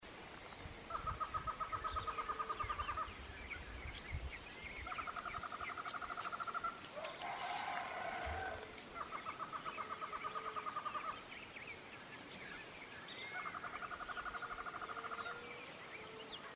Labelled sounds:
Collared Antshrike (Thamnophilus bernardi)
- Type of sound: song
- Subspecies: bernardi
- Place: Carretera Nueva Fátima - Portachuelo, Sozoranga, Loja, Ecuador
- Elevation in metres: 1500
- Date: 2011-04-05 10:30